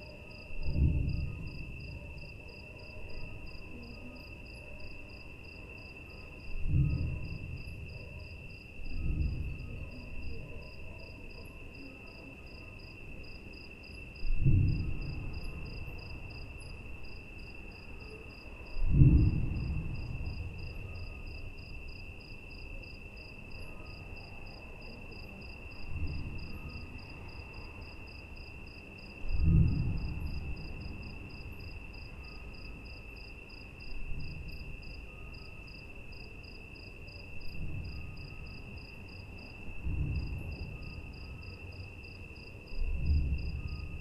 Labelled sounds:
Eurasian Scops Owl (Otus scops)
- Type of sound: song